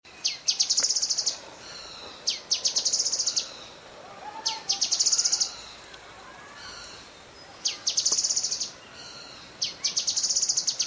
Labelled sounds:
Grey-headed Canary-flycatcher (Culicicapa ceylonensis)
- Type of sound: call
- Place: India Sarahan, Shimla, Himachal Pradesh, India
- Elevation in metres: 2200
- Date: 2012-06-28 18:00